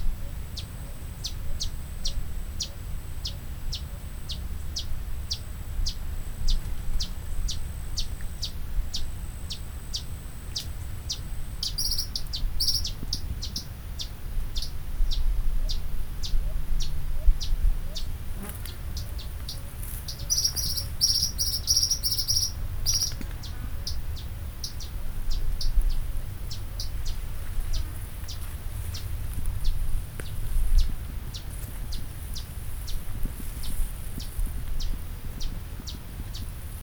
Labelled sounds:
Common Tody-Flycatcher (Todirostrum cinereum)
- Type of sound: song